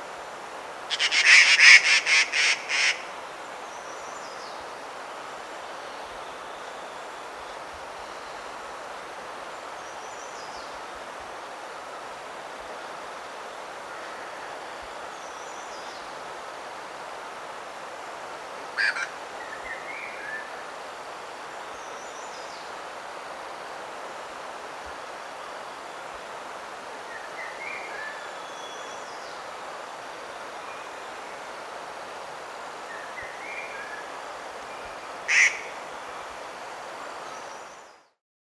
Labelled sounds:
Grey Treepie (Dendrocitta formosae)
- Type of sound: call